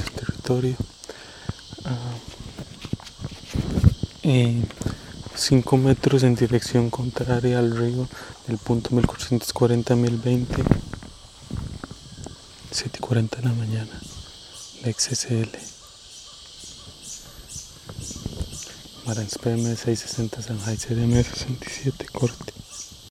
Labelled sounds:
Long-billed Hermit (Phaethornis longirostris)
- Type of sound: song